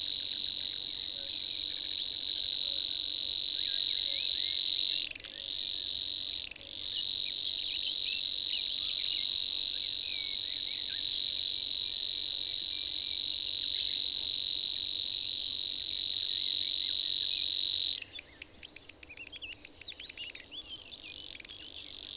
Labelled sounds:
Savi's Warbler (Locustella luscinioides)
- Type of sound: song